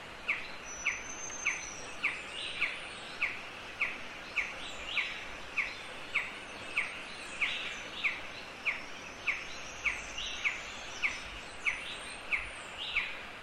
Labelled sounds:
Rufous-vented Tapaculo (Scytalopus femoralis)
- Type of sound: song